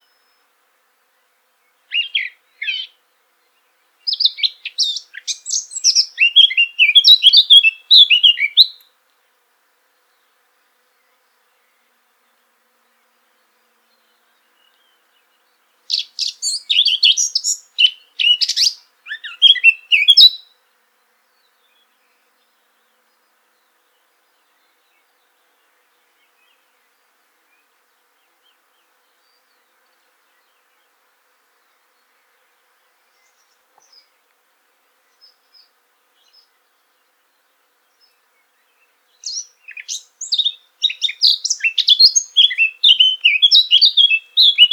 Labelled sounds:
Eurasian Blackcap (Sylvia atricapilla)
- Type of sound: song
- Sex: male
- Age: adult
- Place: Feldmark Hagenheim/Hofstetten, near Landsberg, Oberbayern, Bayern, Germany
- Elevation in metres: 650
- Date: 2022-05-10 08:21